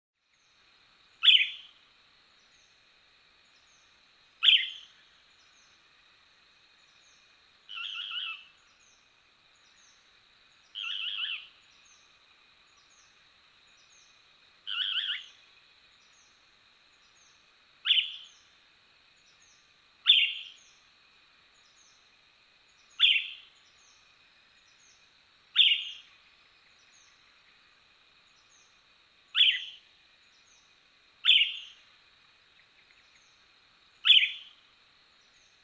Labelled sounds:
Boat-billed Flycatcher (Megarynchus pitangua)
- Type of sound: song
- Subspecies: pitangua
- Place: Yacutinga Lodge, Andresito, Misiones, Argentina
- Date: 2003-03-18